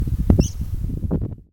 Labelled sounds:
Water Pipit (Anthus spinoletta)
- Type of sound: flight call
- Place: Ayas, Valle d'Aosta, Italy
- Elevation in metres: 2200
- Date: 2021-07-09 11:30